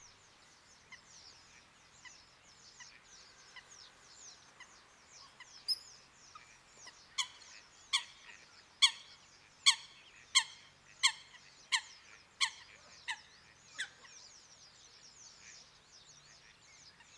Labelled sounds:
Eurasian Coot (Fulica atra)
- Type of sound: call
- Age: adult
- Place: 省耕公园Shenggeng Park, Zhaotong, Yunnan, China
- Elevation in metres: 1900
- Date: 2024-03-14 06:30